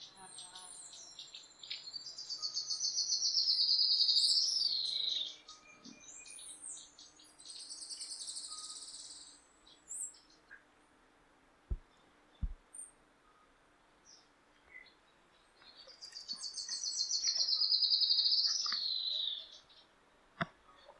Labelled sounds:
Pale-legged Warbler (Myiothlypis signata)
- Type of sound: song
- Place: Siberia, Santa Cruz, Bolivia
- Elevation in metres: 2600
- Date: 2021-03-13 08:07